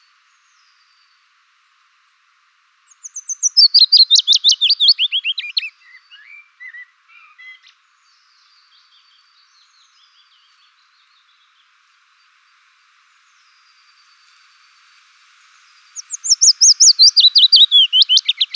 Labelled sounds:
Willow Warbler (Phylloscopus trochilus)
- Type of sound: song